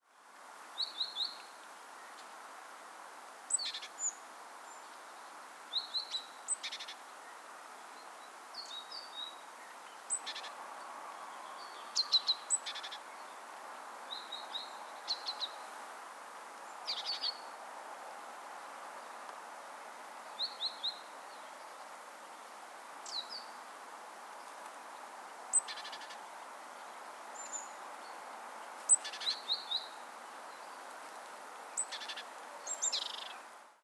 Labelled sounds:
Great Tit (Parus major)
- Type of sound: call
- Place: Ardetzenberg, Feldkirch, Vorarlberg, Austria
- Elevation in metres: 550
- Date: 2022-01-23 11:30
- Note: some individuals of Great Tits (Parus major), focused on 2 males hopping around each other on a twig (part 2)